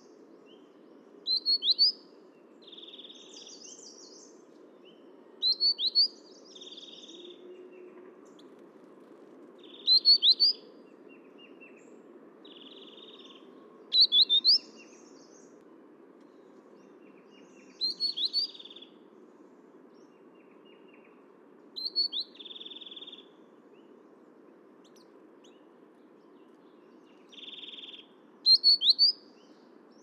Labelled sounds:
Grey-headed Canary-flycatcher (Culicicapa ceylonensis)
- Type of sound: song